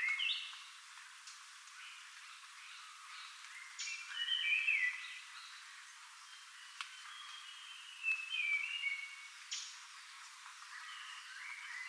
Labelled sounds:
Olive-flanked Ground Robin (Cossypha anomala)
- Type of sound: song